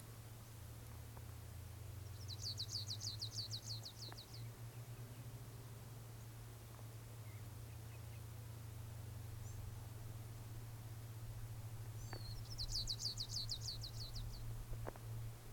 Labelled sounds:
Stripe-tailed Yellow Finch (Sicalis citrina)
- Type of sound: song
- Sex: male
- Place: Gran Sabana, Bolívar, Venezuela
- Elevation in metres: 1300
- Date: 2013-02-09 11:13
- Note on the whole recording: Distance to mic. 20m. Four natural song phrases, from 2m high in exposed thin tree in open savannah